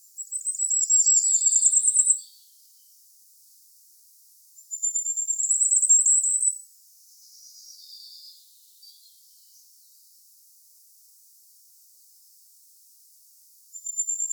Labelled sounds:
Common Firecrest (Regulus ignicapilla)
- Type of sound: song
- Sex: male
- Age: adult
- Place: Gmina Łabowa (near Łomnica-Zdrój), nowosądecki, Małopolskie, Poland
- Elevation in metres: 850
- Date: 2021-06-16 15:30